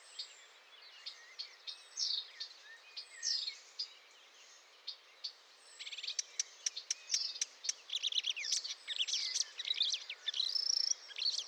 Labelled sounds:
Marsh Warbler (Acrocephalus palustris)